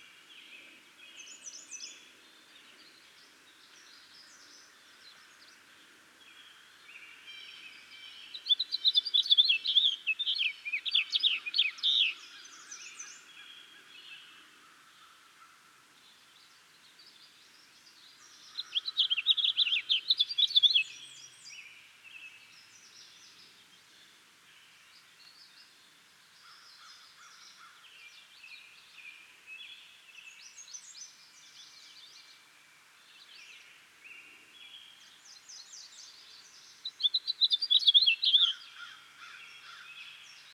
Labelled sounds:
House Finch (Haemorhous mexicanus)
- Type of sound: song